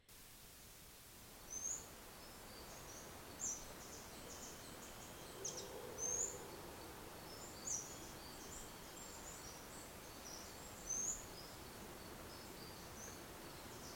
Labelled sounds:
Longuemare's Sunangel (Heliangelus clarisse)
- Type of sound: call, song
- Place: Reserva Bremen, Buenavista, Quindío, Colombia
- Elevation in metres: 1750
- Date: 2002-03-10